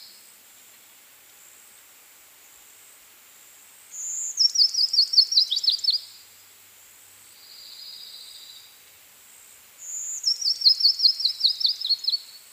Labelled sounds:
Bachman's Sparrow (Peucaea aestivalis)
- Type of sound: song